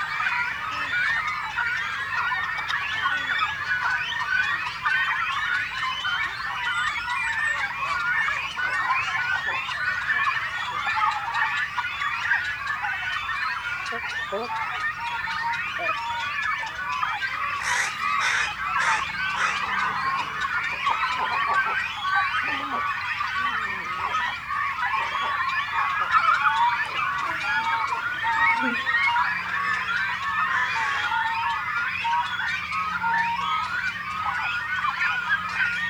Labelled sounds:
Great Cormorant (Phalacrocorax carbo)